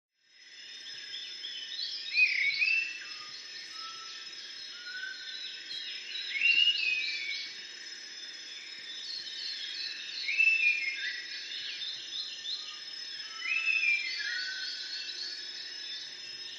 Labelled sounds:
Spotted Ground Thrush (Geokichla guttata)
- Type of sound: song
- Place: Oribi gorge, Kwazulu-Natal, South Africa
- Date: 2014-10-31 06:00